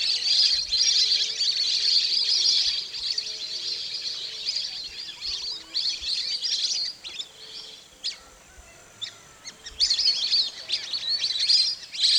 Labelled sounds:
Lesser Whistling Duck (Dendrocygna javanica)
- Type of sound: call